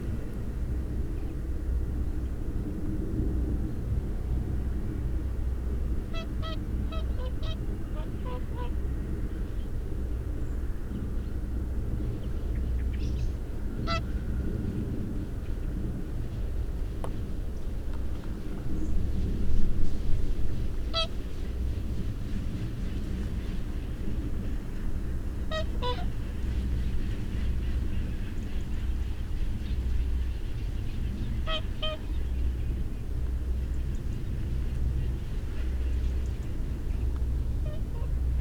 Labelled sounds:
Whooper Swan (Cygnus cygnus)
- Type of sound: call, flight call
- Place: Ryedale District (near Helperthorpe), North Yorkshire, England, United Kingdom
- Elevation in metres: 80
- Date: 2017-11-01 08:14
- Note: Whooper swan calls ... not filtered ... parabolic ... background noise